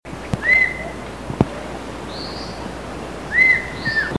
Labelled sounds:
Large-headed Flatbill (Ramphotrigon megacephalum)
- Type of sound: song?
- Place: Itatiaia NP, Tres Picos trail, RJ, Brazil
- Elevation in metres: 1100
- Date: 2006-07-26 8:00